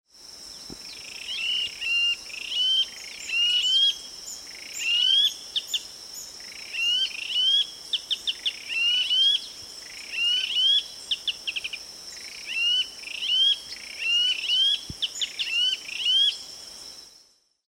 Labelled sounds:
Blackish Rail (Pardirallus nigricans)
- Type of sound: song
- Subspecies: nigricans
- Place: Cabanas Yankuam, Zamora-Chinchipe, Ecuador
- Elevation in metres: 900
- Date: 2008-03-21 18:00